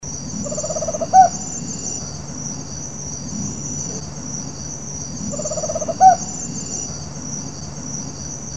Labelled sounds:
Tropical Screech Owl (Megascops choliba)
- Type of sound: song
- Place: Orotina, Alajuela, Costa Rica
- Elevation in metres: 160
- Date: 2016-06-10 19:30